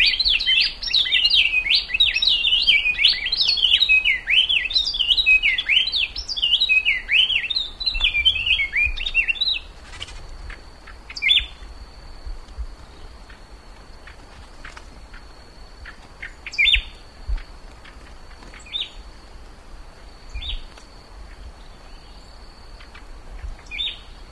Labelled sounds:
Grey-breasted Wood Wren (Henicorhina leucophrys)